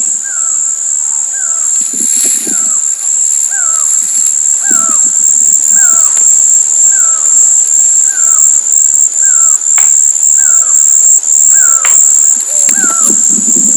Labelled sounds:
Laughing Falcon (Herpetotheres cachinnans)
- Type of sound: song
- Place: Reserva Natural Rincón de Santa María. Ituzaingó, Corrientes, Argentina
- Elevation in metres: 90
- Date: 2020-09-17 17:00
- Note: La grabación fue tomada con un teléfono celular, solamente se aumento el volumen, el bicho fue oído en una forestación de Eucaliptus